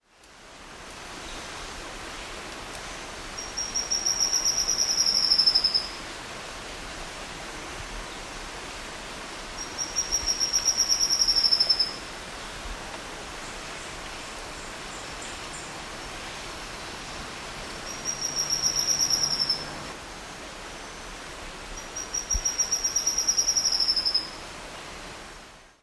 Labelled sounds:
Roraiman Antbird (Myrmelastes saturatus)
- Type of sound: song
- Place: La Escalera, Bolívar, Venezuela
- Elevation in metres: 1400
- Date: 2009-04-30 00:00